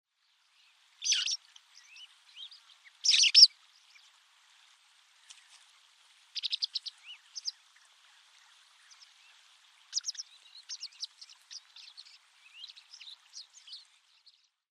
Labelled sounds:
White Wagtail (Motacilla alba)
- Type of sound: call, song
- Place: Haversi rand, Riguldi, Noarootsi Parish, Lääne County, Estonia
- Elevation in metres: 0
- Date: 2017-08-08 12:35
- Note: Recorded from webcam Haversi rand, Riguldi, Noarootsi vald, Estonia